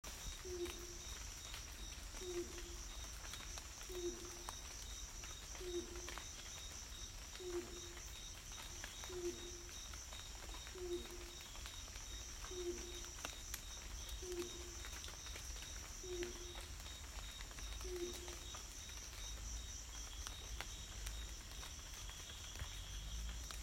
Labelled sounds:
Malayan Night Heron (Gorsachius melanolophus)
- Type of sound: call, drumming
- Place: Hazarikhil Wildlife Sanctuary, Chittagong District, Chittagong Division, Bangladesh
- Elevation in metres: 40
- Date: 2018-05-10 17:30